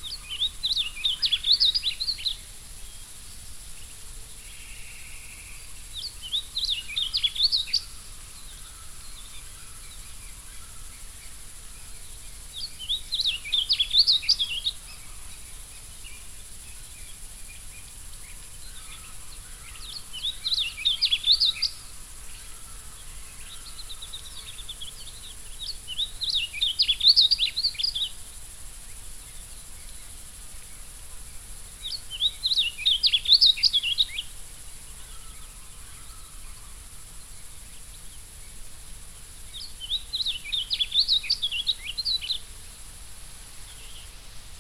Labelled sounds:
Grey-crowned Yellowthroat (Geothlypis poliocephala)
- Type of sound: song